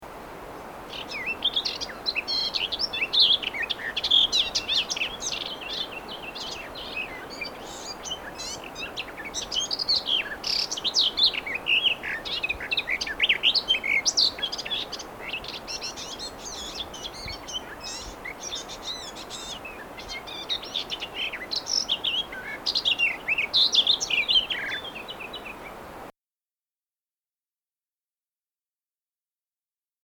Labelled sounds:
Garden Warbler (Sylvia borin)
- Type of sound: song
- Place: Prade de Gavarnie, France
- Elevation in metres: 1300
- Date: 2010-06-02
- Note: very long song with lot of mimicrery